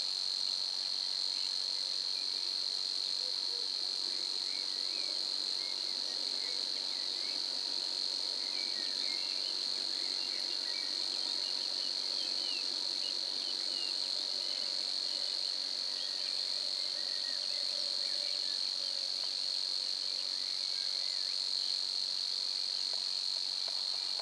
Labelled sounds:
Savi's Warbler (Locustella luscinioides)